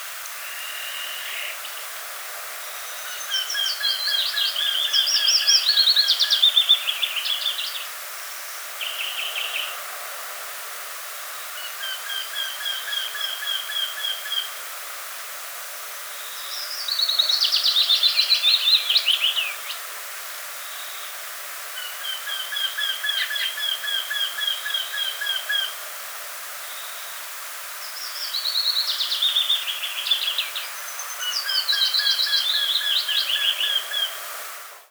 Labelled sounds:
Eurasian Wryneck (Jynx torquilla)
- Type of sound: song